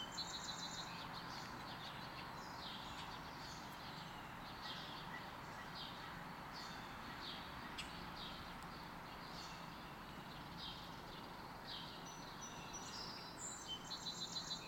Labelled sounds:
Song Sparrow (Melospiza melodia)
- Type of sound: song